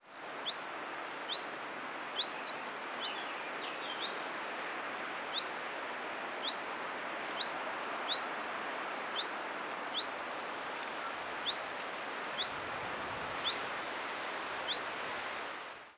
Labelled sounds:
Common Chiffchaff (Phylloscopus collybita)
- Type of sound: call
- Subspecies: collybita
- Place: Mercantour National Park (near Breil-sur-Roya), Alpes-Maritimes, Provence-Alpes-Côte d'Azur, France
- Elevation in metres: 650
- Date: 2015-04-05 11:00
- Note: High pass filter (2500Hz, 6dB)